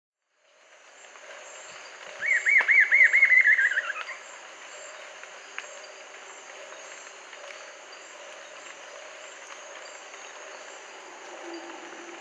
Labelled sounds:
Amazonian Barred Woodcreeper (Dendrocolaptes certhia)
- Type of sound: song
- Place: Mozeskreek area, W Suriname, Suriname
- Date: 2014-03-15 06:00